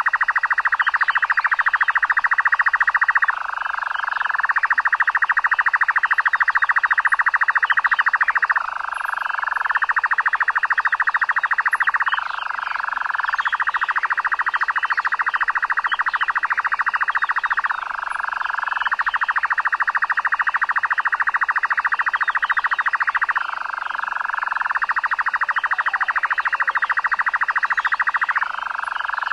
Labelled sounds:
Square-tailed Nightjar (Caprimulgus fossii)
- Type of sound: song